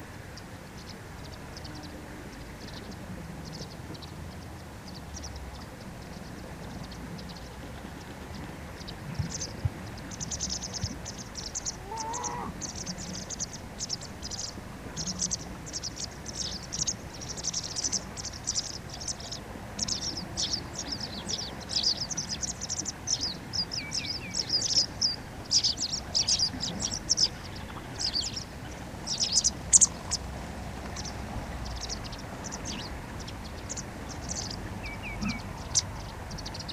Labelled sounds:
White Wagtail (Motacilla alba)
- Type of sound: flight call
- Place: Ireland (near Ballyvoge), Cork, County Cork, Ireland
- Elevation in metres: 50
- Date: 2021-08-25 07:00